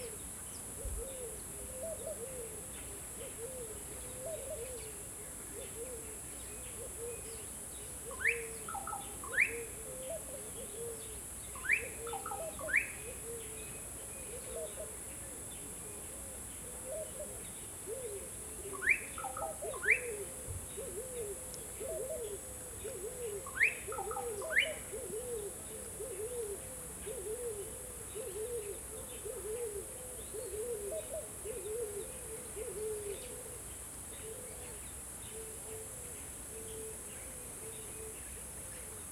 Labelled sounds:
Mourning Collared Dove (Streptopelia decipiens)
- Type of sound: song